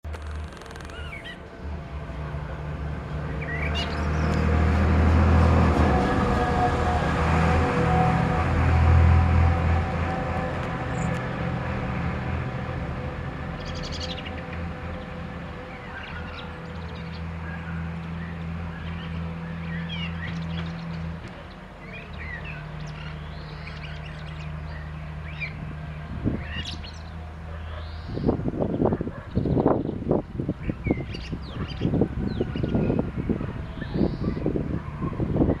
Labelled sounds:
Common Blackbird (Turdus merula)
- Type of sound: song, sub-song
- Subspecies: merula
- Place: Toky, Pidvolochys'kyi district, Ternopil's'ka oblast, Ukraine
- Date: 2017-03-23 09:00